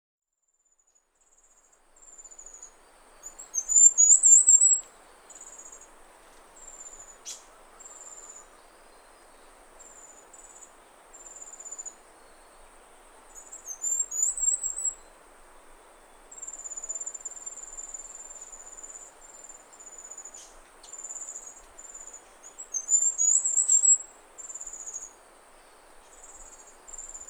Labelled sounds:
Sunda Warbler (Phylloscopus grammiceps)
- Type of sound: song
- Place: Gunung Gede National Park, Java, Indonesia
- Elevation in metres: 1500